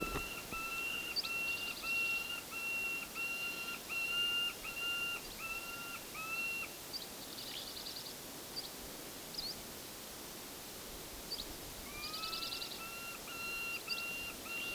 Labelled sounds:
Prairie Falcon (Falco mexicanus)
- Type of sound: call
- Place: Bear Canyon, Pryor Mountains, Carbon County, Montana, United States
- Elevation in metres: 1600
- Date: 2017-05-20 08:51